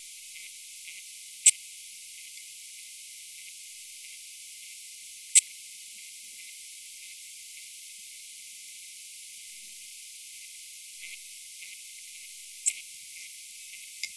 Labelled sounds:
Eupholidoptera krueperi
- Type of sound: calling song